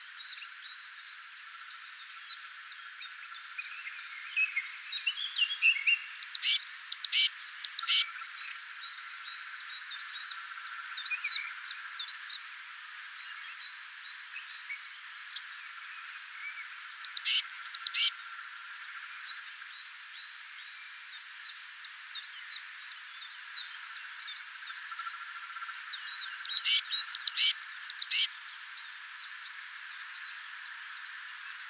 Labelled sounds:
Great Tit (Parus major)
- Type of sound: call